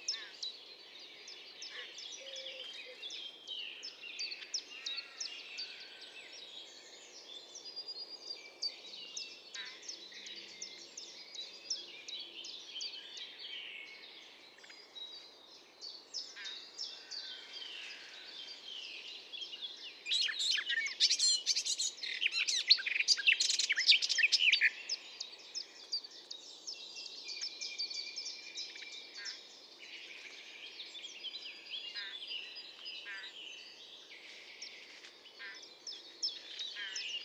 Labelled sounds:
Garden Warbler (Sylvia borin)
- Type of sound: call
- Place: Ville-d'Avray, Hauts-de-Seine, Île-de-France, France
- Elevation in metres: 130
- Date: 2020-04-22 07:00